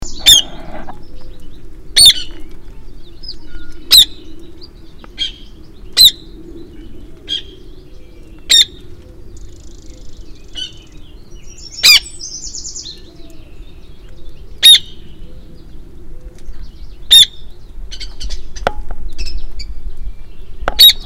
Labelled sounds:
Sora (Porzana carolina)
- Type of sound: alarm call
- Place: Red Lion, Logan County, Colorado, United States
- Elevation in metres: 1100
- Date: 2016-06-01 11:42
- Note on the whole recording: Extended cut of alarm calls from pair of birds separated from each other (by me) in marsh. Some minor handling noise early on